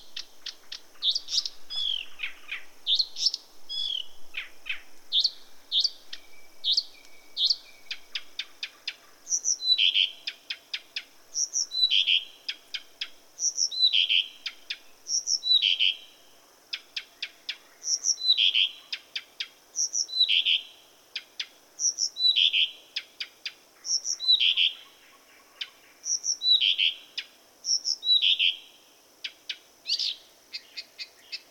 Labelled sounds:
Blyth's Reed Warbler (Acrocephalus dumetorum)